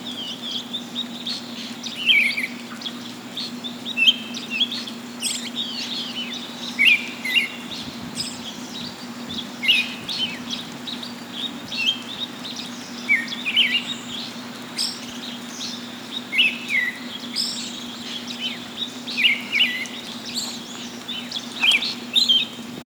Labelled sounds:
Brown-headed Thrush (Turdus chrysolaus)
- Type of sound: song